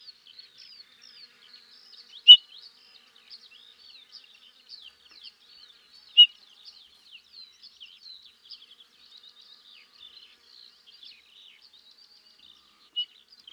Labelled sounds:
Black-headed Bunting (Emberiza melanocephala)
- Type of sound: call
- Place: Arrondissement de Forcalquier (near Brunet), Alpes-de-Haute-Provence, Provence-Alpes-Côte d'Azur, France
- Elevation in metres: 650
- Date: 2023-06-04 09:00